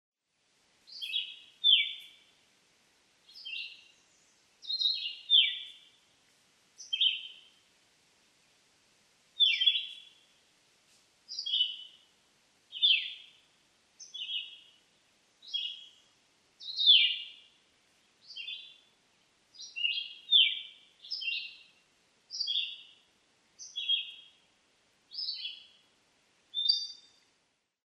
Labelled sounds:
Red-eyed Vireo (Vireo olivaceus)
- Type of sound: song
- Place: Oneida Lake, NY, United States
- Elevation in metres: 50
- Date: 2008-06-13